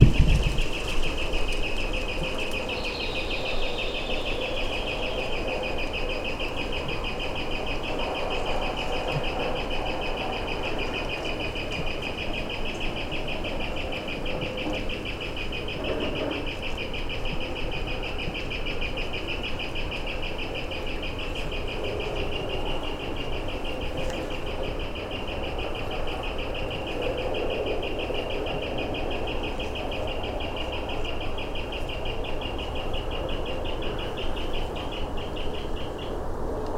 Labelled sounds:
Tawny-winged Woodcreeper (Dendrocincla anabatina)
- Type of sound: song
- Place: Chemuyil predio el venado Tulum, Quintana Roo, Mexico
- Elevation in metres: 10
- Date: 2018-12-05 10:30